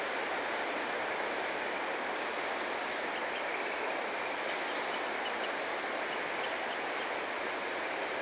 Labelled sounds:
Eurasian Oystercatcher (Haematopus ostralegus)
- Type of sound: nocturnal flight call
- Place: Île-de-Sein, Finistère, Bretagne, France
- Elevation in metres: 0
- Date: 2019-10-06 01:00